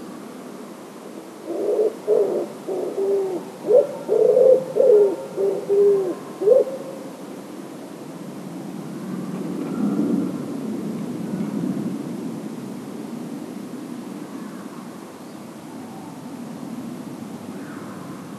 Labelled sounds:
Common Wood Pigeon (Columba palumbus)
- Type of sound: song